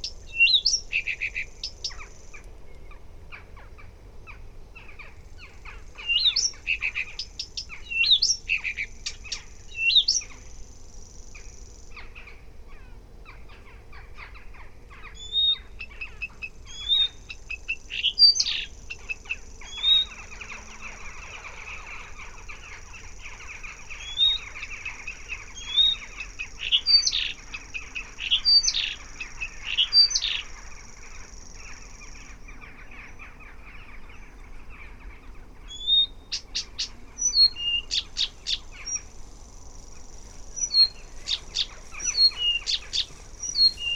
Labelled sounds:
Blyth's Reed Warbler (Acrocephalus dumetorum)
- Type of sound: song